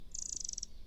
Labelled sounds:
Eurasian Wren (Troglodytes troglodytes)
- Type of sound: song
- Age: juvenile
- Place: Hensies, Hainaut, Wallonie, Belgium
- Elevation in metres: 40
- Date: 2020-06-03 10:00
- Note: Juvenile well seen, still fed by parents. Unedited recording. Telinga Pro 5 + Mixpre 3